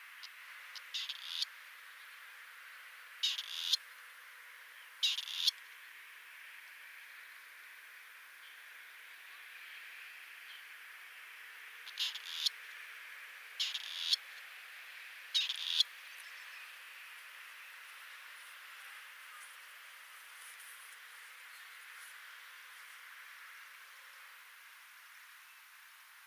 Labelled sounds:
Grey Partridge (Perdix perdix)
- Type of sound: song